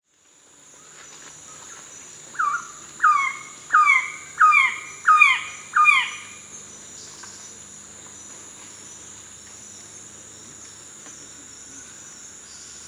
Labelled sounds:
Red-naped Trogon (Harpactes kasumba)
- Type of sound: song
- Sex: male
- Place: Kinamatangan river Billit´s Lodge, Sabah Borneo, Malaysia
- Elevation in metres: 20
- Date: 2013-01-01 09:19